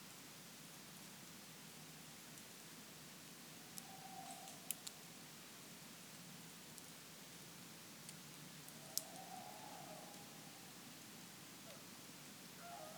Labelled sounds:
Tawny Owl (Strix aluco)
- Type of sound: song